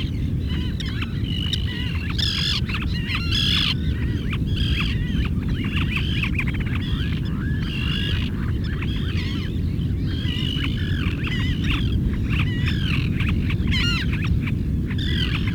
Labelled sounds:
Semipalmated Plover (Charadrius semipalmatus)
- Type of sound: call